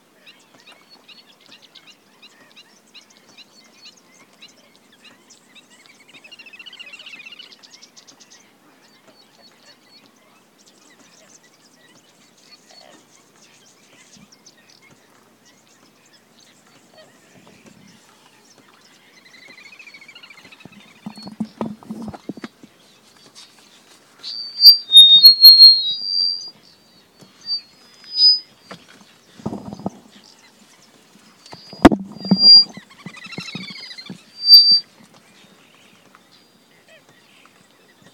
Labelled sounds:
Little Grebe (Tachybaptus ruficollis)
- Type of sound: call